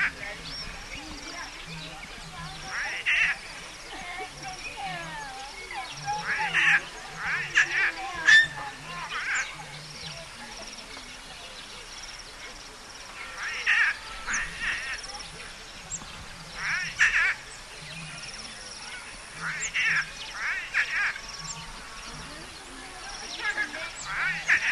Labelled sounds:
Splendid Starling (Lamprotornis splendidus)
- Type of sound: song